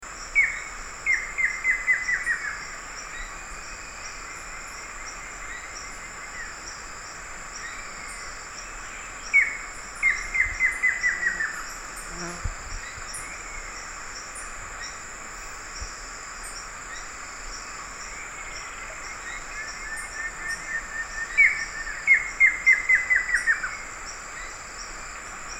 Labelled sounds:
White-lined Antbird (Myrmoborus lophotes)
- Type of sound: song
- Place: Villa Carmen Research Station, Peru
- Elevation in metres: 500
- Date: 2014-12-05 11:00